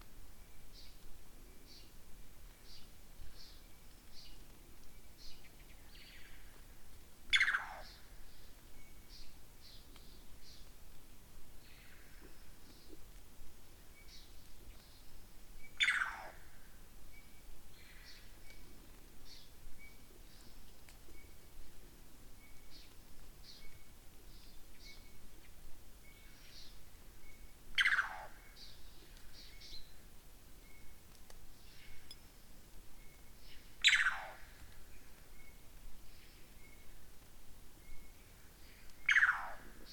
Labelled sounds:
Rwenzori Turaco (Gallirex johnstoni)
- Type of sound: call